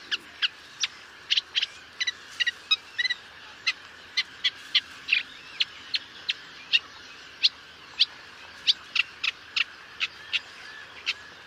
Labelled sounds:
African Reed Warbler (Acrocephalus baeticatus)
- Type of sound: song